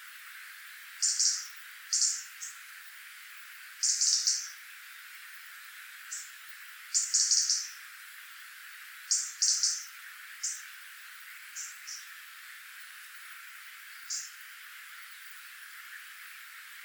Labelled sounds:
European Robin (Erithacus rubecula)
- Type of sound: call